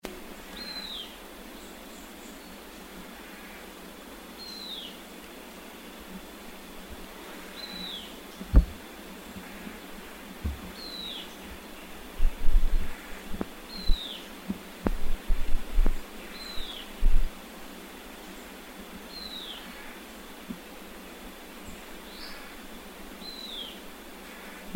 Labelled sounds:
Greenish Elaenia (Myiopagis viridicata)
- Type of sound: alert for a monkey group (sapajus nigritus)
- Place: FLONA da Ipanema, Ipero, Brazil
- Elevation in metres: 550
- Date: 2011-05-18 07:00